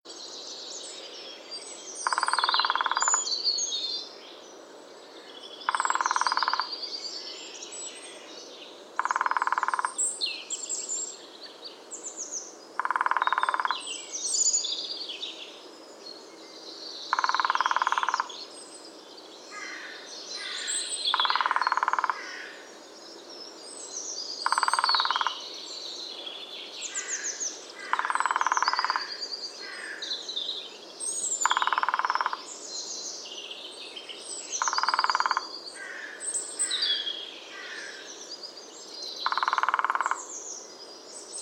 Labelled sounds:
Lesser Spotted Woodpecker (Dryobates minor)
- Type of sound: drumming
- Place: Meerhout, Antwerpen, Vlaanderen, Belgium
- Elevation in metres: 20
- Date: 2021-02-24 10:05